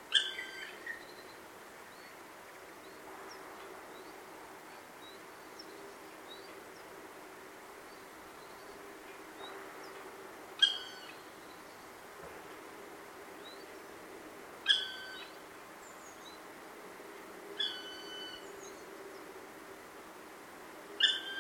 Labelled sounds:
Black Woodpecker (Dryocopus martius)
- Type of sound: song